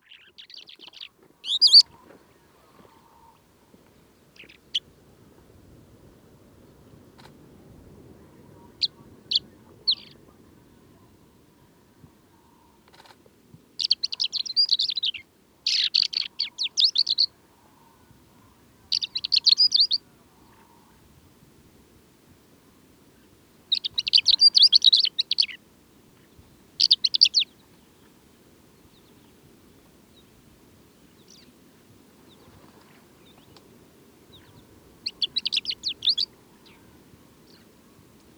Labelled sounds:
Turkestan Short-toed Lark (Alaudala heinei)
- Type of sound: song
- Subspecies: aharonii
- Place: Ulukışla, Aksaray Merkez, Aksaray, Turkey
- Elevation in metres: 900
- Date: 2023-05-07 12:30